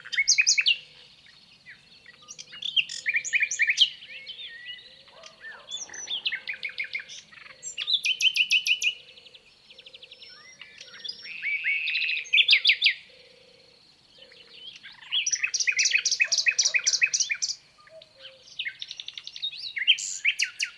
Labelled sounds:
Common Nightingale (Luscinia megarhynchos)
- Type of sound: song